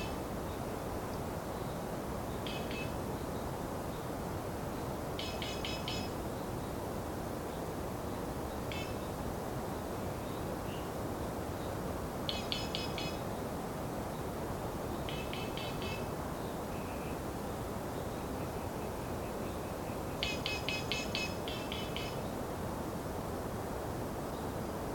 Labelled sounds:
Inca Jay (Cyanocorax yncas)